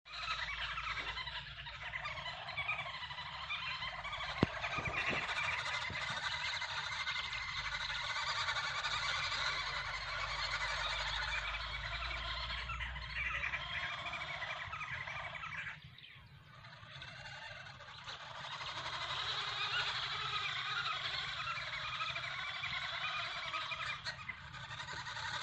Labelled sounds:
Green Wood Hoopoe (Phoeniculus purpureus)
- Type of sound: call
- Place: Mandegee farm, oloitoktok, Kenya
- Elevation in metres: 1500
- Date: 2020-08-12 9:07